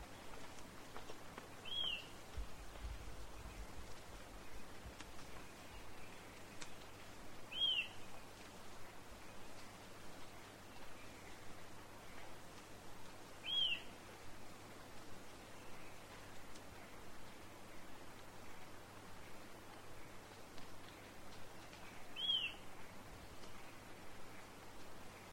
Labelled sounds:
Ochre-fronted Antpitta (Grallaricula ochraceifrons)
- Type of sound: song